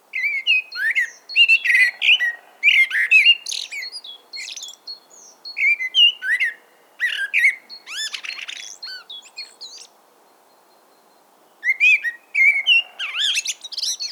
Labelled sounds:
Common Blackbird (Turdus merula)